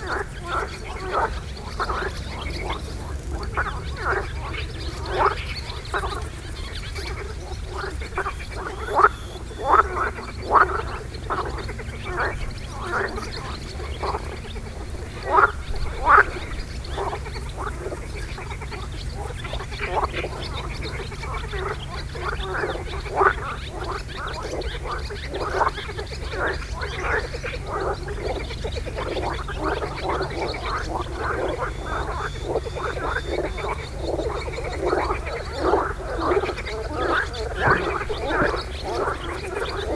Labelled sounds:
Barn Swallow (Hirundo rustica)